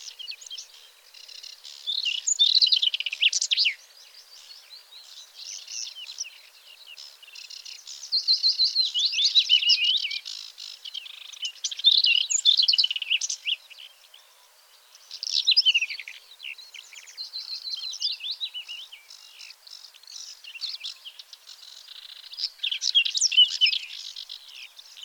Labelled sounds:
Whinchat (Saxicola rubetra)
- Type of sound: song